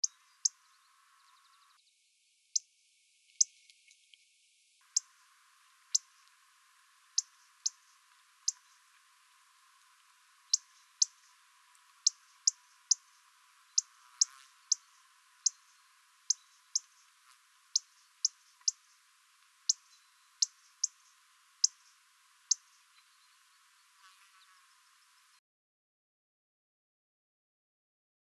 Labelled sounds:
Common Grasshopper Warbler (Locustella naevia)
- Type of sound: call
- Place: Obinitsa Vörumaa, Estonia
- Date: 2003-08-03